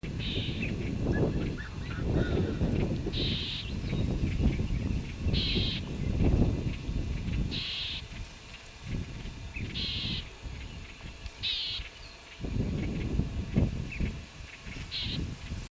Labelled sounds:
Chinese Grassbird (Graminicola striatus)
- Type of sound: call
- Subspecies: sinicus
- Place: Tai Mo Shan, Hong Kong, China
- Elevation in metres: 800
- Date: 2009-05-30 06:30
- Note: Bird was carrying food, and probably nesting near the trail. Thanks to Chris Campion and Graham Talbot for precise directions